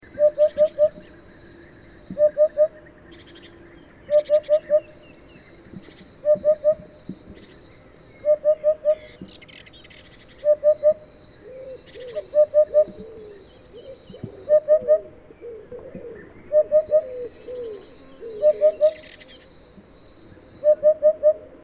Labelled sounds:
Eurasian Hoopoe (Upupa epops)
- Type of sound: song
- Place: La Socarrada, Bellaguarda, Catalunya, Spain
- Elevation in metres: 600
- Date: 2011-04-21 8:15